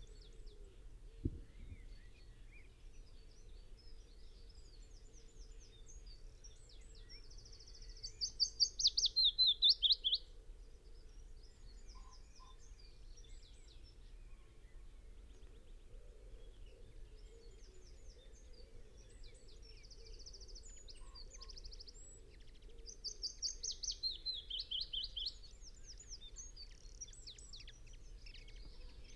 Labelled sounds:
Willow Warbler (Phylloscopus trochilus)
- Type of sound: song